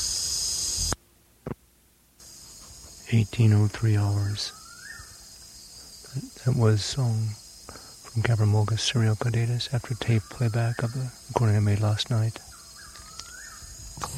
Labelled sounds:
Silky-tailed Nightjar (Antrostomus sericocaudatus)
- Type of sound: song